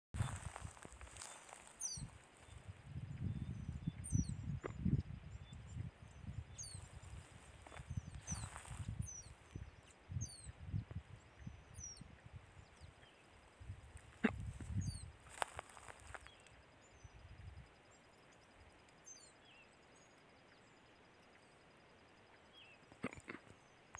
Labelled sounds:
Scaly Chatterer (Argya aylmeri)
- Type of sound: call, contact call
- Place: Satao Elerai camp Amboseli Np, Kenya
- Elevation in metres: 1500
- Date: 2020-07-15 10:14